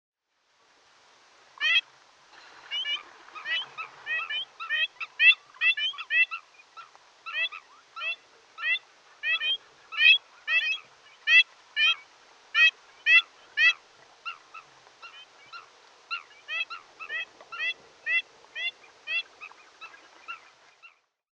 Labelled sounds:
Andean Avocet (Recurvirostra andina)
- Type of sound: call
- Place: Lake north of Abra Pampa, Jujuy, Argentina
- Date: 2013-10-17 16:00